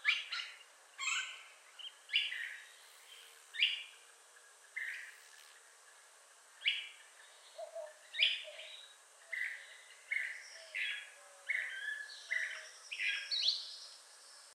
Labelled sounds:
Brown-crested Flycatcher (Myiarchus tyrannulus)